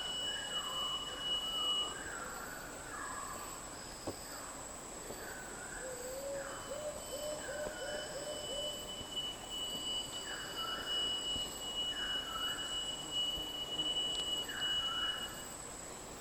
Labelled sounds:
Blue Jewel-babbler (Ptilorrhoa caerulescens)
- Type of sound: song